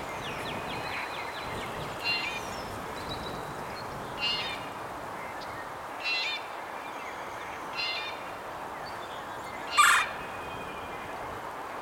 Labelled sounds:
Red-bellied Woodpecker (Melanerpes carolinus)
- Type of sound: call